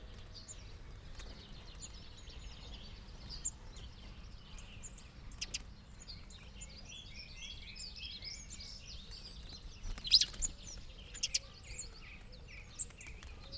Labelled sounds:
Eurasian Tree Sparrow (Passer montanus)
- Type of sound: call